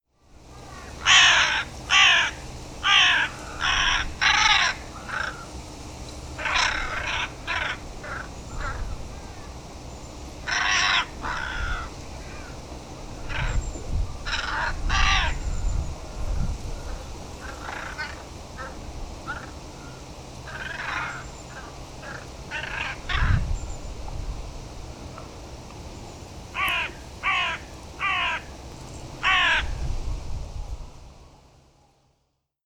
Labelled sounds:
Hooded Crow (Corvus cornix)
- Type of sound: alarm call
- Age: adult
- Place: Roggiano Gravina, Province of Cosenza, Calabria, Italy
- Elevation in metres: 200
- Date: 2022-01-27 16:39
- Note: Two individuals who mobbed a Buzzard